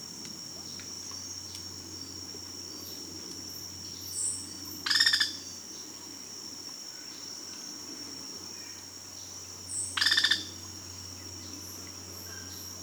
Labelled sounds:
Eye-ringed Tody-Tyrant (Hemitriccus orbitatus)
- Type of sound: song